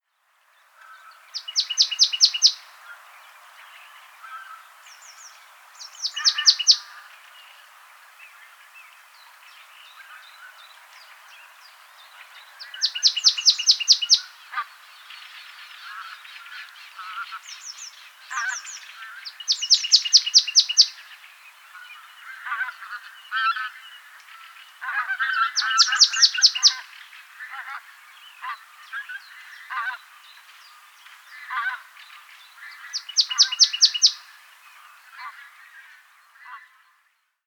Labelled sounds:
Marsh Tit (Poecile palustris)
- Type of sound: song
- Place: Verdal, Nord-Trøndelag, Norway
- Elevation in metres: 10
- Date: 2015-05-01 07:30